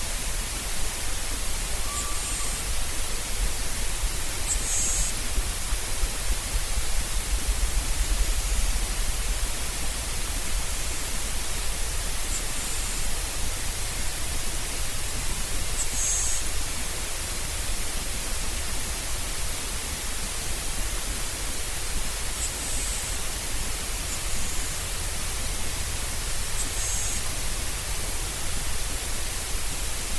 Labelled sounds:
LeConte's Sparrow (Ammospiza leconteii)
- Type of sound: song